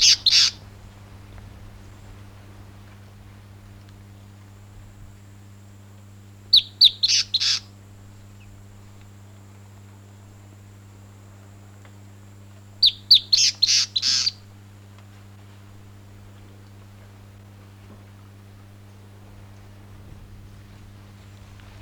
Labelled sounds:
Streak-headed Antbird (Drymophila striaticeps)
- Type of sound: call